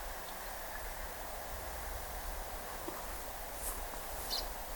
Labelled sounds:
Richard's Pipit (Anthus richardi)
- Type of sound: flight call
- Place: De Cocksdorp, Texel, North Holland, Netherlands
- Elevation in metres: 0
- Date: 2023-09-16 08:30